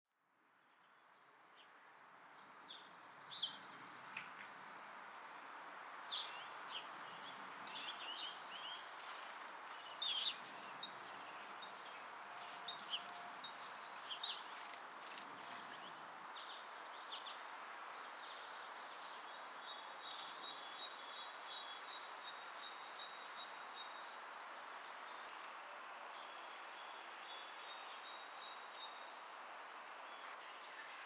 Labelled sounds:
Great Tit (Parus major)
- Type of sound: alarm call, song, subsong
- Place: Arnhem, Arnhem, Gelderland, Netherlands
- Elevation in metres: 10
- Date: 2018-03-07 07:45